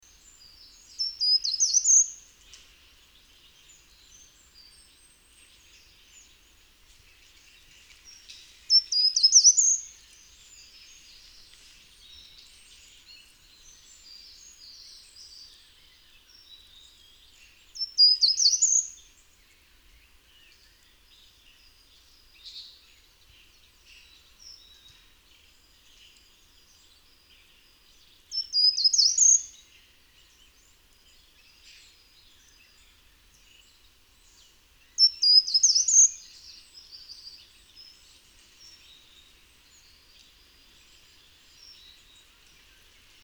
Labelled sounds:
Short-toed Treecreeper (Certhia brachydactyla)
- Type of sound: song
- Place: Rozenbroeken, Gent, Oost-Vlaanderen, Belgium
- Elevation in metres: 10
- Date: 2015-03-15